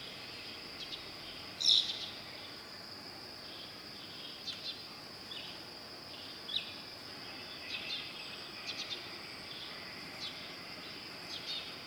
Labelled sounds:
Red-billed Starling (Spodiopsar sericeus)
- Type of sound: call